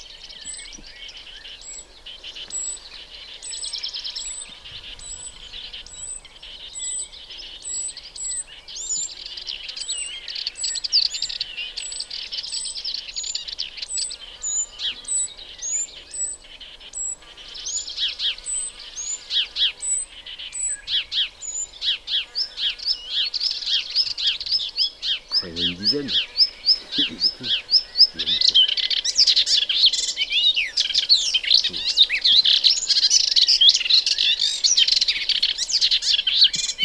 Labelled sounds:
Melodious Warbler (Hippolais polyglotta)
- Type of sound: song
- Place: Arboussols, Pyrénées-Orientales, Occitanie, France
- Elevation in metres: 600
- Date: 2017-05-30 10:03
- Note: Zoom H6 - Sennheiser ME66. During a bird training for AFB (French Agency for Biodiversity - Agence française pour la biodiversité). Very long starter